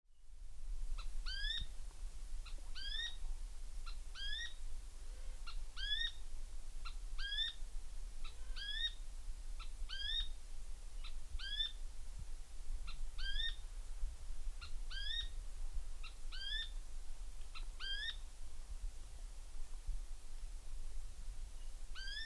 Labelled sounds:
Rufous Spinetail (Synallaxis unirufa)
- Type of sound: song
- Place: Torres San Francisco, San Francisco, Putumayo, Colombia
- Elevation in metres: 2800
- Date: 2016-07-16 08:30